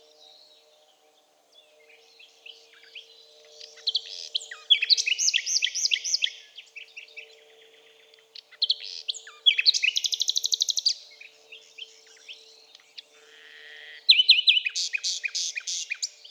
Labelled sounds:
Common Nightingale (Luscinia megarhynchos)
- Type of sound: song